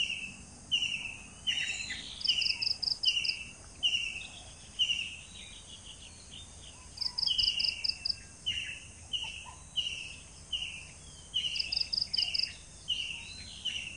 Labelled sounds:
White-throated Kingfisher (Halcyon smyrnensis)